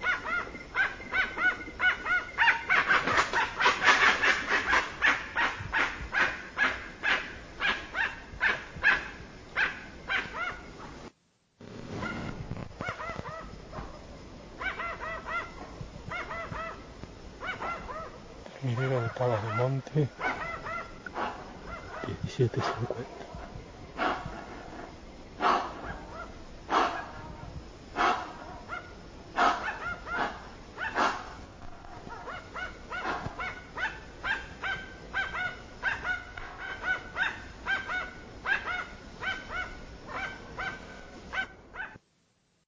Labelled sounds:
Dusky-legged Guan (Penelope obscura)
- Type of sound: m call